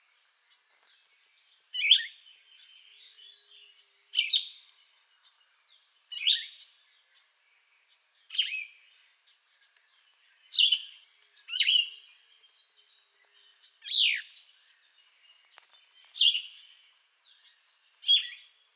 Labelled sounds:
Plumbeous Vireo (Vireo plumbeus)
- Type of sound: song